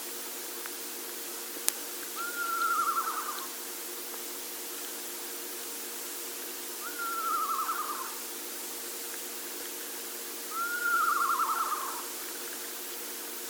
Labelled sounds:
Eastern Screech Owl (Megascops asio)
- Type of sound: song